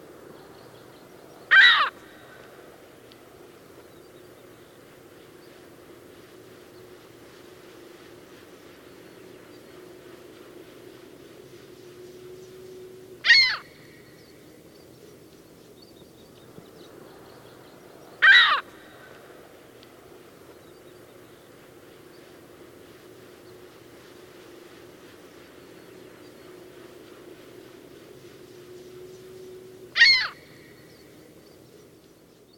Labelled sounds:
Ring-billed Gull (Larus delawarensis)
- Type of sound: call
- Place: Central Okanagan G (near Douglas Lake), Central Okanagan, British Columbia, Canada
- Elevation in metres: 360
- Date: 1990-04-20 07:00